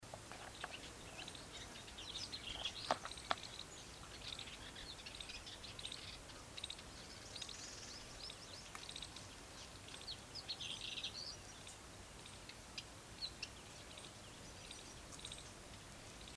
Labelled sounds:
Black Redstart (Phoenicurus ochruros)
- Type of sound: song
- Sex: male
- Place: saldi pond amreli gujarat india, India
- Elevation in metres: 110
- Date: 2014-11-19 09:00